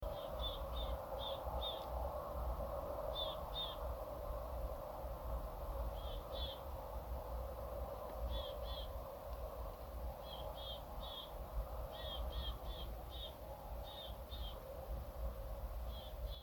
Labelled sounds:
Grey-headed Chickadee (Poecile cinctus)
- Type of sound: call
- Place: Degernäs, Umeå, Västerbottens län, Sweden
- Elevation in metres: 10
- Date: 2022-10-22 09:00